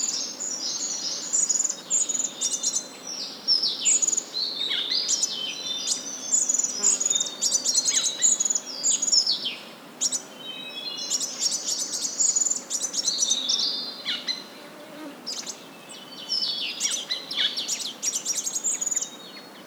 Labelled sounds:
Black-throated Sunbird (Aethopyga saturata)